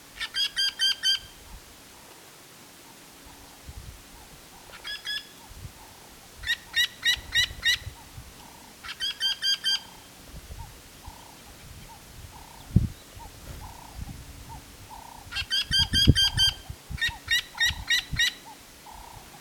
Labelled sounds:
Red-throated Wryneck (Jynx ruficollis)
- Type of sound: call
- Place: Grahamstown, Western District, Eastern Cape, South Africa
- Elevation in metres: 460
- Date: 2015-06-06 11:00
- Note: Calls given in duet between two birds from elevated perches above typical karooid habitat